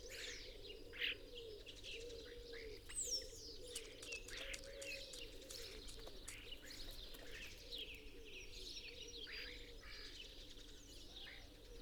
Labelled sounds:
Common Starling (Sturnus vulgaris)
- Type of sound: call